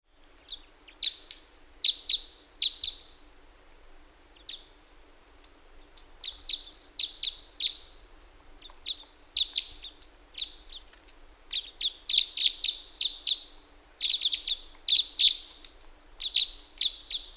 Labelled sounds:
Red Crossbill (Loxia curvirostra)
- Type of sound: call, flight call
- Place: Gmina Lipowiec Kościelny, mławski, mazowieckie, Poland
- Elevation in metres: 170
- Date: 2017-01-15 12:30
- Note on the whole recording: Types X and C. In the larch woods